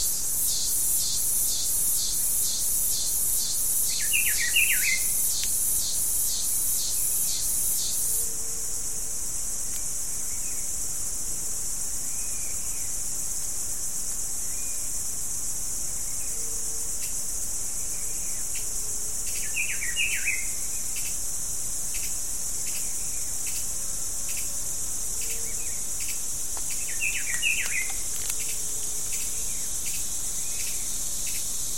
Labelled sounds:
Black Hawk-Eagle (Spizaetus tyrannus)
- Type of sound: call